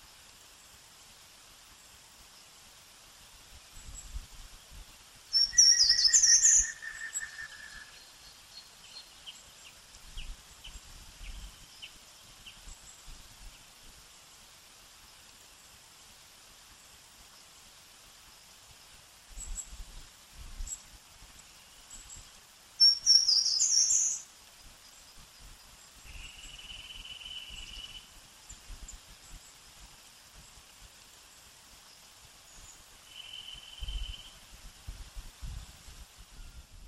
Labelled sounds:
Short-toed Treecreeper (Certhia brachydactyla)
- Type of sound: song